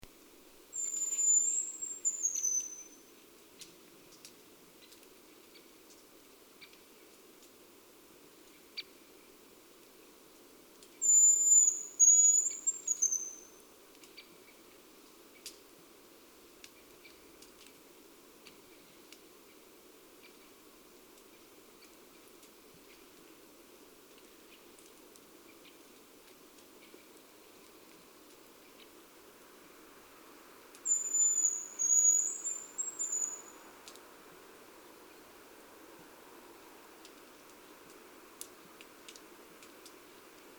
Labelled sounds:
Hazel Grouse (Tetrastes bonasia)
- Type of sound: song
- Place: Espoo, Helsinki, Uusimaa, Finland
- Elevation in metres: 100
- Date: 2008-11-02 10:00
- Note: This species quite often sings in autumn too